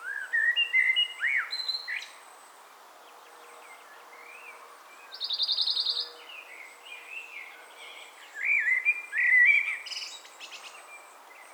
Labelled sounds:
Common Blackbird (Turdus merula)
- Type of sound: song